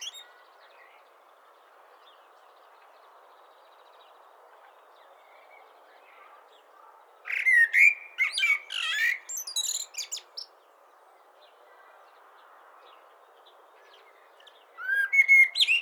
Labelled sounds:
Common Blackbird (Turdus merula)
- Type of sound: song